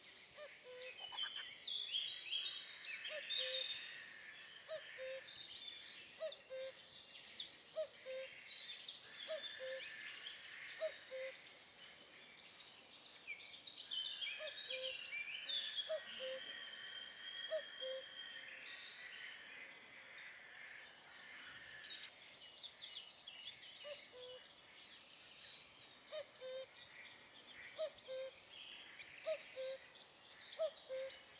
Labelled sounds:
Common Cuckoo (Cuculus canorus)
- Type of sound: song
- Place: Arrondissement de Montbard (near Époisses), Côte-d'Or, Bourgogne-Franche-Comté, France
- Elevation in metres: 240
- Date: 2023-04-19 08:30
- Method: in the hand